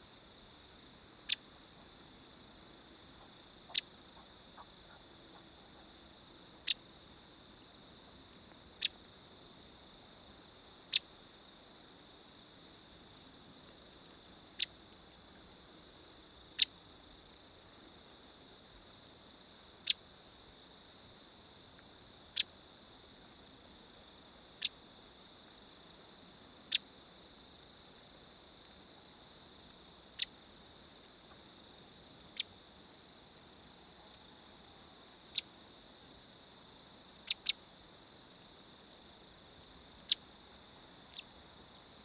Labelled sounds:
Sedge Wren (Cistothorus stellaris)
- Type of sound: call